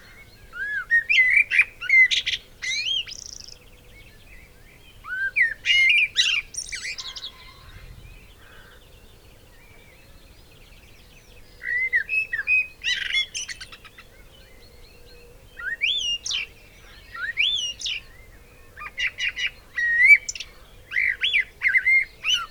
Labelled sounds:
Common Blackbird (Turdus merula)